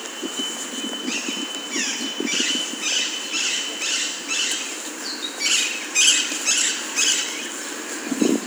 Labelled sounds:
Alexandrine Parakeet (Psittacula eupatria)
- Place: İstanbul, Fatih, İstanbul, Turkey
- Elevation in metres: 30
- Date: 2023-05-09 06:30